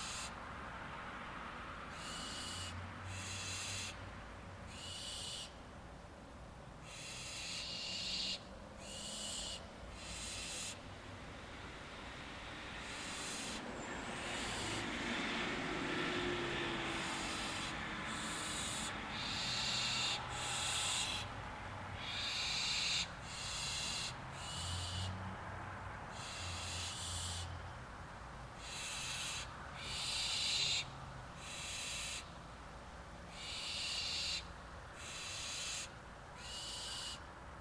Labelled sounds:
Western Barn Owl (Tyto alba)